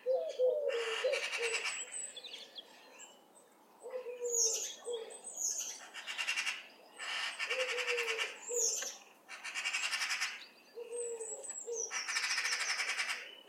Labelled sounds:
Eurasian Magpie (Pica pica)
- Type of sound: call